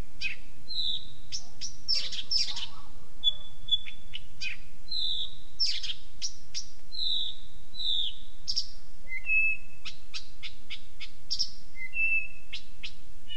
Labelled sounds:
Blyth's Reed Warbler (Acrocephalus dumetorum)
- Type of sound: song